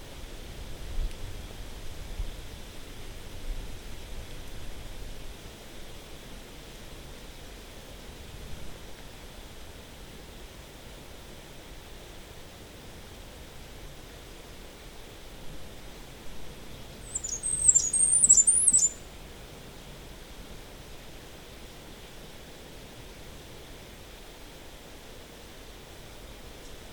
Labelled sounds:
Blackburnian Warbler (Setophaga fusca)
- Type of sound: song